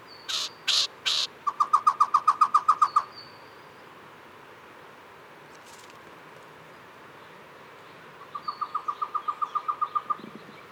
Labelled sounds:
Yellow-throated Honeyeater (Nesoptilotis flavicollis)